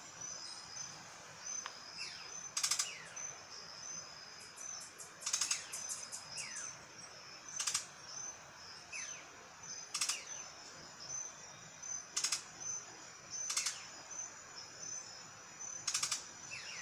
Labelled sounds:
Rufous-and-white Wren (Thryophilus rufalbus)
- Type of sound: call